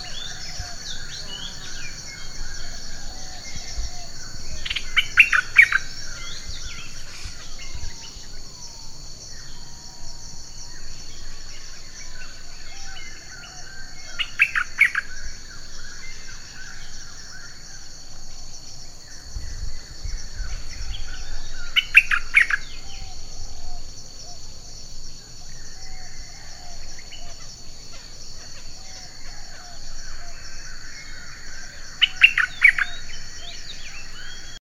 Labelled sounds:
Stripe-throated Bulbul (Pycnonotus finlaysoni)